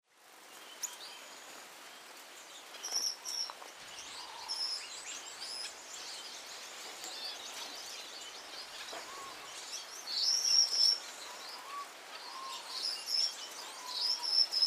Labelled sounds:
Gouldian Finch (Chloebia gouldiae)
- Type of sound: call
- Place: Mareeba Tropical Savanna and Wetland Reserve, Queensland, Australia
- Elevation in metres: 420
- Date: 2015-08-18 16:00
- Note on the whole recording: Birds from breeding project